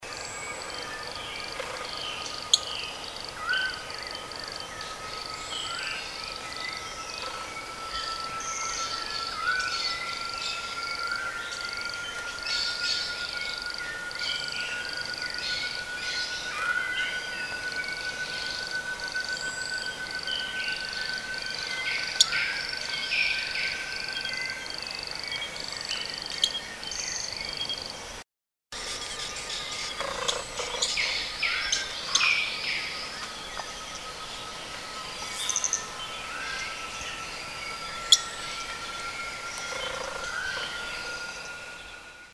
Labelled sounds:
Bahia Tyrannulet (Phylloscartes beckeri)
- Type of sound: call
- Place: Boa Nova, BA - dry forest, Brazil
- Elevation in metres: 825
- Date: 2001-11-07 07:11
- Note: Humid forest. Four sharp chip notes by a single bird and wing sounds